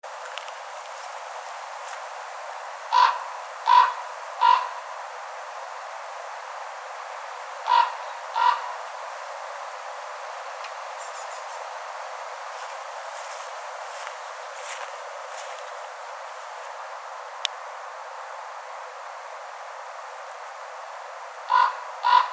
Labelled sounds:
Northern Raven (Corvus corax)
- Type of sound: call
- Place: Cheboksary, gorod Cheboksary, Республика Чувашская - Чувашия, Russian Federation
- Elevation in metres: 190
- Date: 2014-07-11 13:00